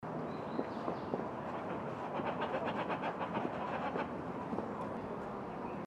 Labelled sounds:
Ross's Turaco (Tauraco rossae)
- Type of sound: call
- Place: Rondo Retreat garden and nearby trail system, Kakamega Forest, Kakamega County, Kenya
- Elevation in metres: 1600
- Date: 2018-11-22 12:38